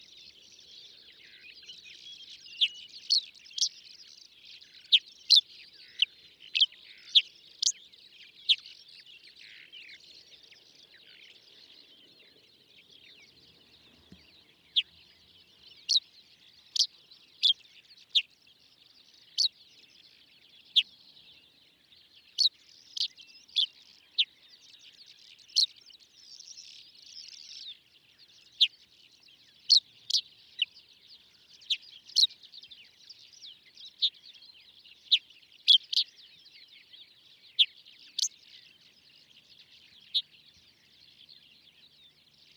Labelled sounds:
Red-headed Bunting (Emberiza bruniceps)
- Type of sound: call
- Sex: male
- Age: adult
- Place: Kolshengel, Jambıl awdanı, Almatı oblısı, Kazakhstan
- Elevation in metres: 420
- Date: 2009-05-13 07:00